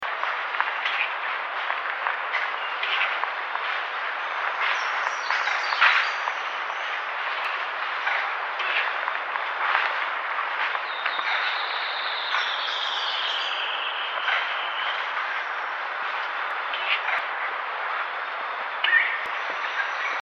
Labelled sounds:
Scaly Ground Roller (Geobiastes squamiger)
- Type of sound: call
- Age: adult
- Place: Toamasina Province; Andasibe-Mantadia National Park, Mantadia, Madagascar
- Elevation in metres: 969
- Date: 2010-11-18 9:23